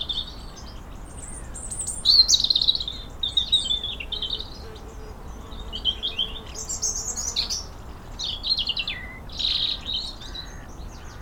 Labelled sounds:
European Robin (Erithacus rubecula)